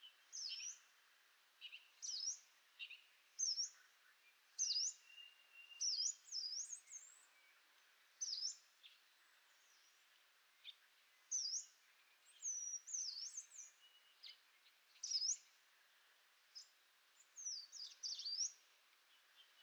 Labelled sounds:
Yellow-browed Warbler (Phylloscopus inornatus)
- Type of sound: song